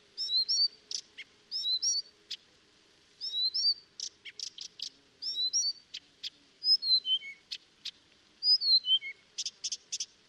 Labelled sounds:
Blyth's Reed Warbler (Acrocephalus dumetorum)
- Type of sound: song